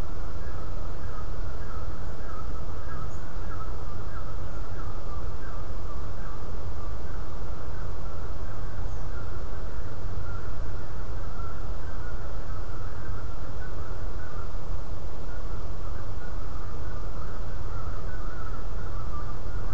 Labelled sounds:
Black Tinamou (Tinamus osgoodi)
- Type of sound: song